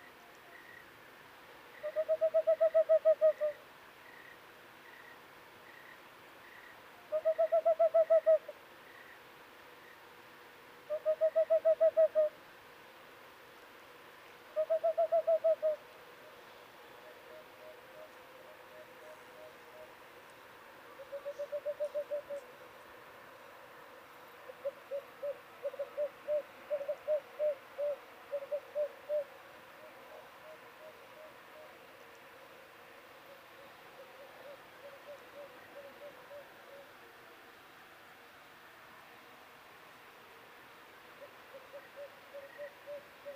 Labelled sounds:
Whiskered Screech Owl (Megascops trichopsis)
- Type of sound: song